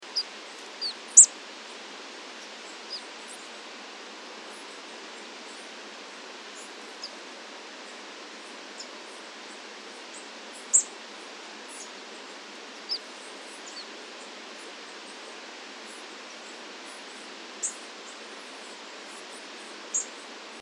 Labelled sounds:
Ochraceous-breasted Flycatcher (Nephelomyias ochraceiventris)
- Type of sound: call
- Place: Puente Carrizales area, Satipo Road, Junin, Peru
- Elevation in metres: 3300
- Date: 2009-11-25 09:00